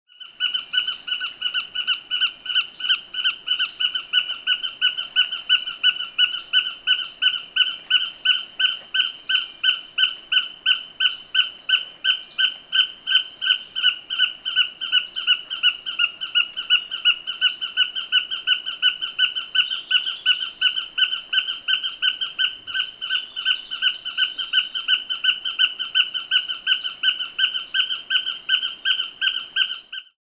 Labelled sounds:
Choco Tapaculo (Scytalopus chocoensis)
- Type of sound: song
- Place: La Union Road, 6.5 km NW of Alto Tambo, Esmeraldas, Ecuador
- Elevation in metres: 650
- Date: 2012-02-21 10:10